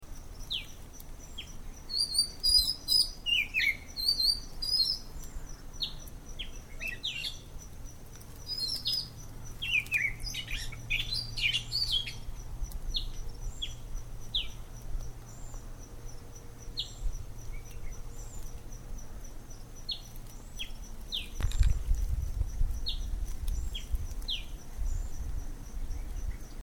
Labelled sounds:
Mocking Cliff Chat (Thamnolaea cinnamomeiventris)
- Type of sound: song
- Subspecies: odica
- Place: Gosho Park, Marondera, Zimbabwe
- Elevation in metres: 1650
- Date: 2010-11-14 14:00